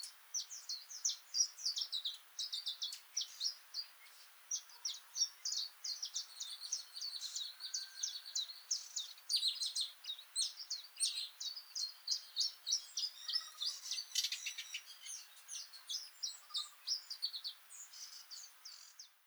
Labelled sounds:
Iberian Chiffchaff (Phylloscopus ibericus)
- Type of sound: song